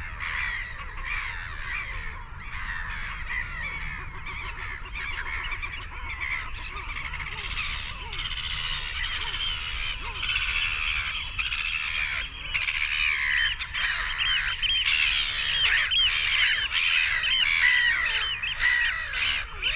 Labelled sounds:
Black-headed Gull (Chroicocephalus ridibundus)